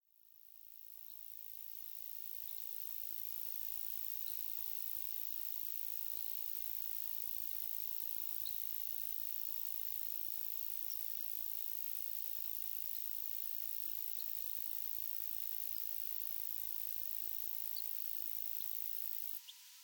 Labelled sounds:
Ortolan Bunting (Emberiza hortulana)
- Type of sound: nocturnal flight call
- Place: Cassen, Landes, Nouvelle-Aquitaine, France
- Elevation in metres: 50
- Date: 2020-09-04 02:51
- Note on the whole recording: big flock with more than 50 calls (different types) ! First time I have such a large group (plain site), very kind ! high pass filter (2000 Hz, 12db), fade in, fade out, amplification +10db